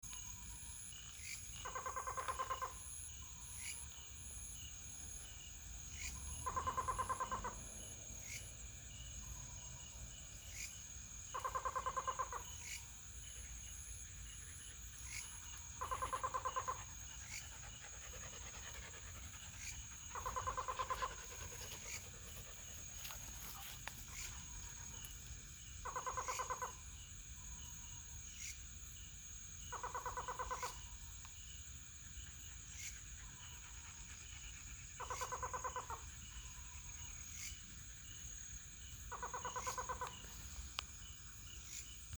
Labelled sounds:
Red-legged Crake (Rallina fasciata)
- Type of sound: call
- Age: adult
- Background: Katydid)
- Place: Turf City, Singapore
- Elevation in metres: 20
- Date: 2020-05-16 23:00